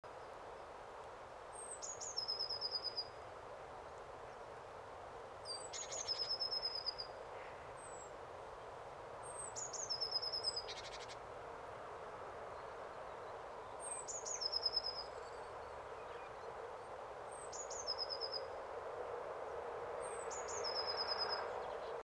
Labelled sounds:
Eurasian Blue Tit (Cyanistes caeruleus)
- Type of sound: song
- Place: Warszawa, Wyścigi, Poland
- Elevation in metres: 100
- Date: 2012-04-12 12:30